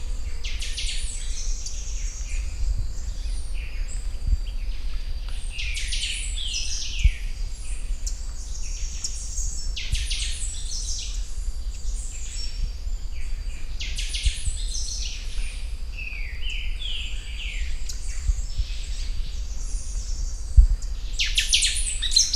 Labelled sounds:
Buffy-fronted Seedeater (Sporophila frontalis)
- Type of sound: song
- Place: Antônio Dias, Minas Gerais, Brazil
- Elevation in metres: 400
- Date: 2016-07-21 10:00